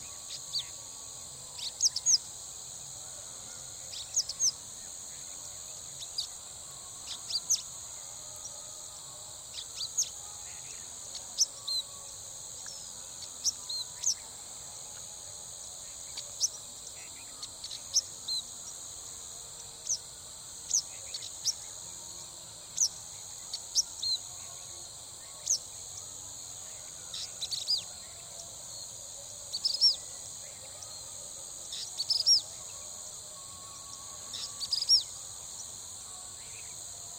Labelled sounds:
Bengal Bush Lark (Mirafra assamica)
- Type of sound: song